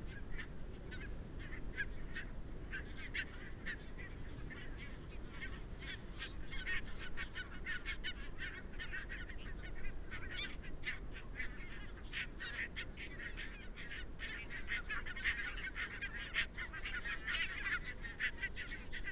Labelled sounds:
Barnacle Goose (Branta leucopsis)